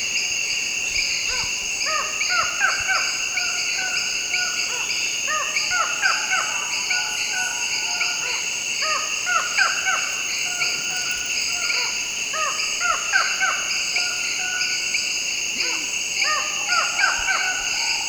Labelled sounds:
Lined Forest Falcon (Micrastur gilvicollis)
- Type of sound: call